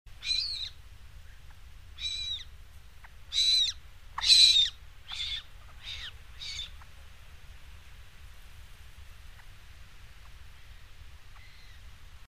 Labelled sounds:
Montagu's Harrier (Circus pygargus)
- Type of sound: call
- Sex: female, male
- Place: Sierra Norte de Sevilla (near Gerena), Sevilla, Andalucía, Spain
- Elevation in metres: 60
- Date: 2017-04-06